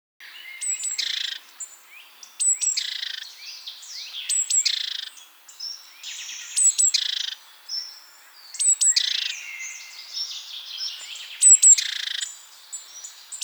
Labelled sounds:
Great Tit (Parus major)
- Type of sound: alarm call
- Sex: female, male
- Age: adult
- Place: Seeholz (near Dießen am Ammersee), Landsberg/Lech, Upper Bavaria, Bavaria, Germany
- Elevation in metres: 550
- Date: 2024-02-18 09:41
- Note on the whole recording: a pair of Great Tits start to warn as they see me passing by